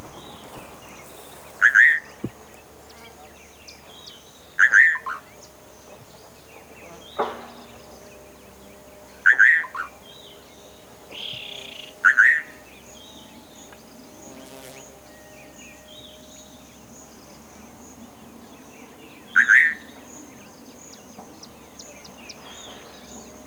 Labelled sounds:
Slate-colored Boubou (Laniarius funebris)
- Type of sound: call, song
- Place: Gwassi South (near Magunga), Gwassi, Homa Bay County, Kenya
- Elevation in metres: 1200
- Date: 2023-06-02 07:00